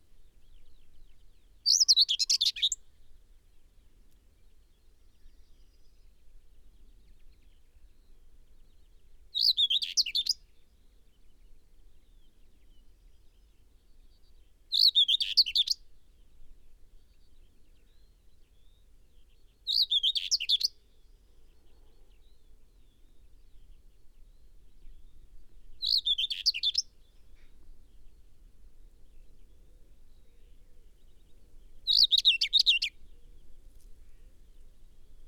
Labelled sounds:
Common Whitethroat (Curruca communis)
- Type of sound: song